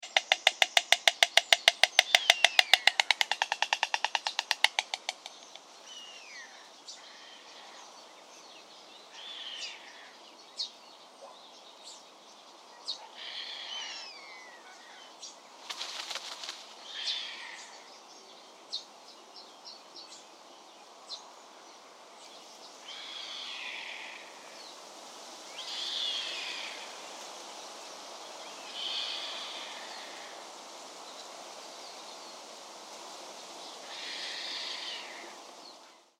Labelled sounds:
White Stork (Ciconia ciconia)
- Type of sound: begging call, Bill clapping
- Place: Areeiras de Sandiás, A Limia, Ourense, Galicia, Spain
- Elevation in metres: 600
- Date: 2022-05-14 13:00